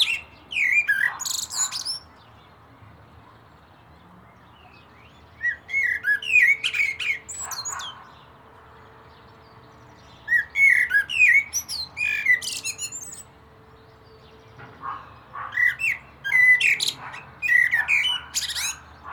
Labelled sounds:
Common Blackbird (Turdus merula)
- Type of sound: song